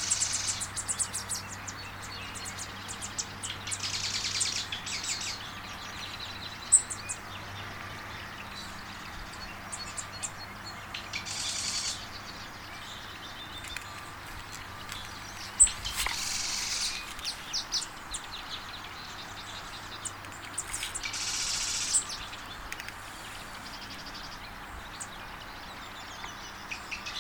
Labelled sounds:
American Yellow Warbler (Setophaga aestiva)